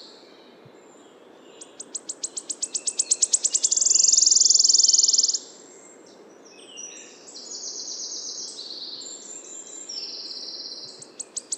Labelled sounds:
Wood Warbler (Phylloscopus sibilatrix)
- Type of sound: song